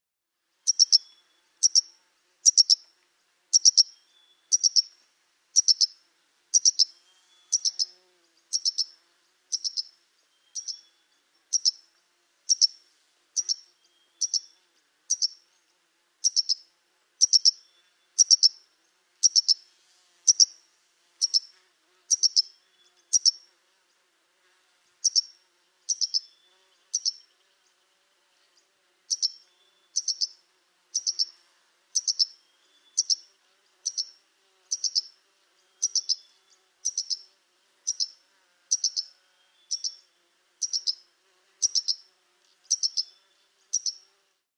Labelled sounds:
Lesser Violetear (Colibri cyanotus)
- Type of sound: song
- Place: Chamicero del Perijá Proaves Reserve, Cesar, Colombia
- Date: 2021-11-12 09:30